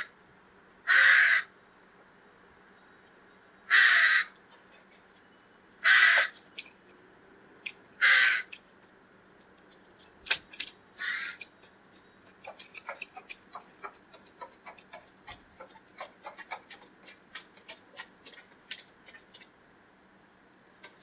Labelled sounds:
Hooded Crow (Corvus cornix)
- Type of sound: begging call